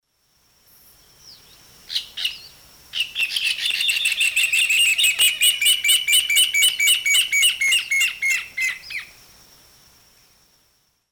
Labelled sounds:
Pacific Hornero (Furnarius cinnamomeus)
- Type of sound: call, duet
- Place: Manabí: "Tito Santos Biological Station", Ecuador
- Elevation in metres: 50
- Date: 2002-06-05 06:07